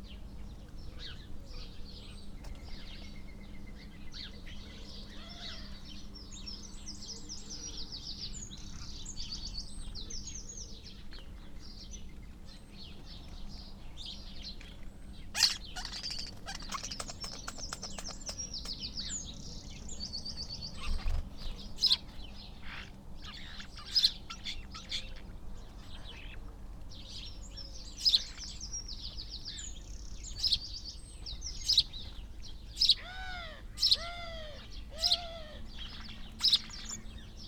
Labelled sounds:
Common Starling (Sturnus vulgaris)